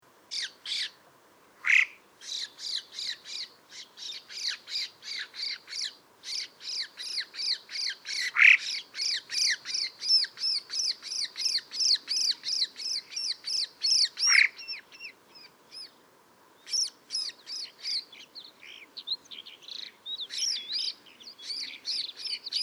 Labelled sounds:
Alpine Chough (Pyrrhocorax graculus)
- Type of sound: call
- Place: Karwendelspitze, Mittenwald, Upper Bavaria, Bavaria, Germany
- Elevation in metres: 2300
- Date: 2014-07-05 19:00